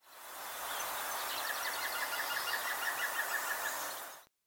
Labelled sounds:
European Green Woodpecker (Picus viridis)
- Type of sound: flight song
- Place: Langgewann, Heidelberg, Baden-Württemberg, DE, Germany
- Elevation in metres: 110
- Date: 2021-03-25 08:11